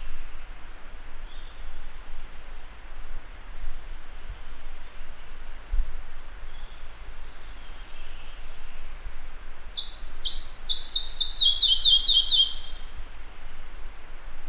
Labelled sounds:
Red-breasted Flycatcher (Ficedula parva)
- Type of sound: song